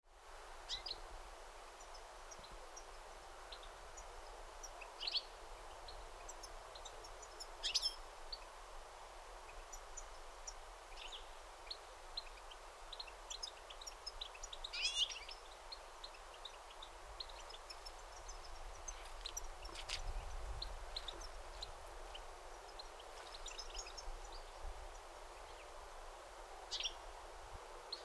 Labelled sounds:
European Goldfinch (Carduelis carduelis)
- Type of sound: call
- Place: Gmina Lipowiec Kościelny, mławski, mazowieckie, Poland
- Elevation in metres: 140
- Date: 2017-01-31 13:00